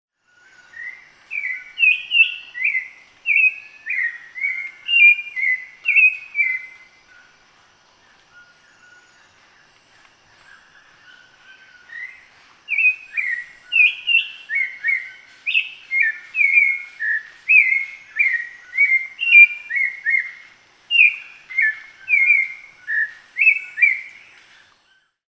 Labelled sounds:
Hauxwell's Thrush (Turdus hauxwelli)
- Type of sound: song
- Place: Cristalino Jungle Lodge, MT, Brazil
- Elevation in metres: 200
- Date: 2011-08-30 16:20